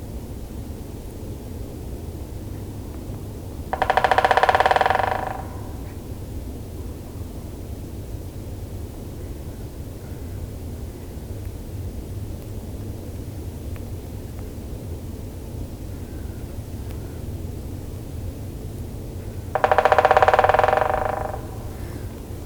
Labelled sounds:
White-backed Woodpecker (Dendrocopos leucotos)
- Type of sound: drumming